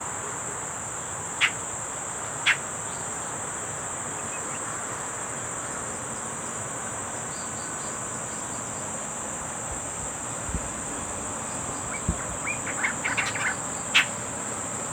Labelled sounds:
Yellow-throated Leaflove (Atimastillas flavicollis)
- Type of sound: song
- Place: Jabi Lake, Abuja, Federal Capital Territory, Nigeria
- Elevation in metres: 440
- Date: 2023-12-30 10:00